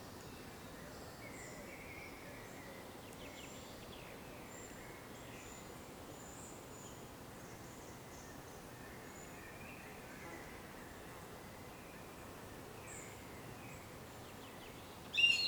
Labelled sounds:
Song Thrush (Turdus philomelos)
- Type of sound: song